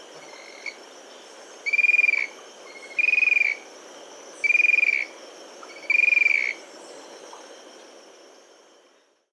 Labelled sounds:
White-bellied Pygmy Tyrant (Myiornis albiventris)
- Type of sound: call, song
- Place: Reserva Maycu, Nangaritza, Provincia de Zamora Chinchipe, Ecuador
- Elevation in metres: 1000
- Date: 2022-02-15 14:30